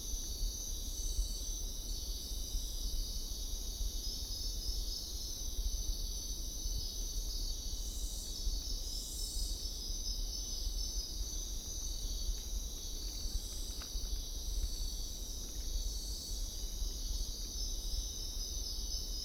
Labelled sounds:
Foothill Screech Owl (Megascops roraimae)
- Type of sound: song